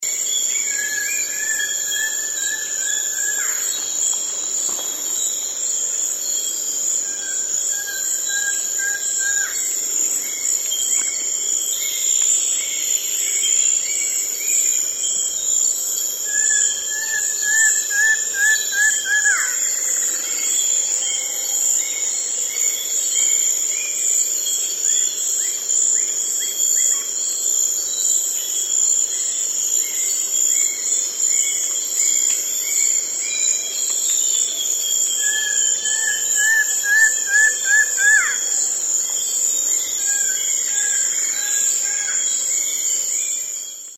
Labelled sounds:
Plain-winged Antshrike (Thamnophilus schistaceus)
- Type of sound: song
- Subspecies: schistaceus
- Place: Caxiuanã Scientific Station, Brazil
- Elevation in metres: 128
- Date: 2005-11-07 06:00